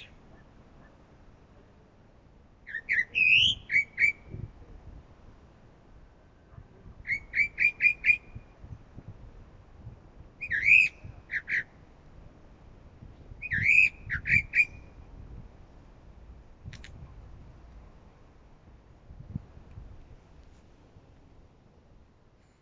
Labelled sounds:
Tropical Mockingbird (Mimus gilvus)
- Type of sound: song